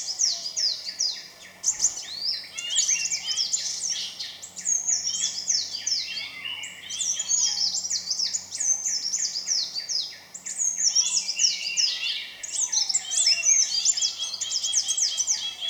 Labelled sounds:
Ruby-cheeked Sunbird (Chalcoparia singalensis)
- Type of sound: song